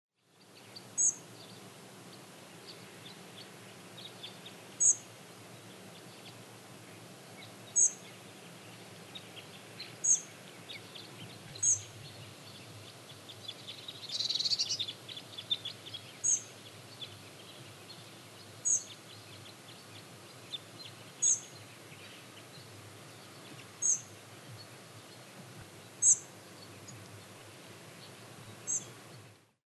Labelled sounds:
Spotted Flycatcher (Muscicapa striata)
- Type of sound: call
- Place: Ulleråker, Uppsala, Sweden
- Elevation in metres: 50
- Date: 2011-07-27 10:30